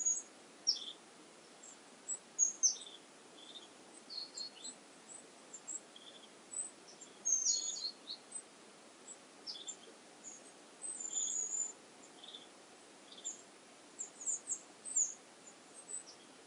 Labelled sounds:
European Crested Tit (Lophophanes cristatus)
- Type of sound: call